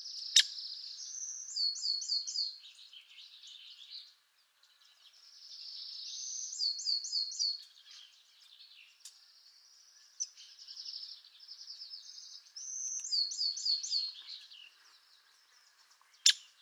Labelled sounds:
Bewick's Wren (Thryomanes bewickii)